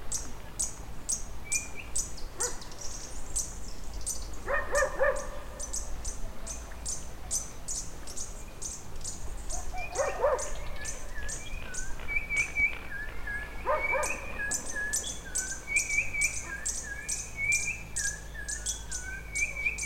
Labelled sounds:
Sparkling Violetear (Colibri coruscans)
- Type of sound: song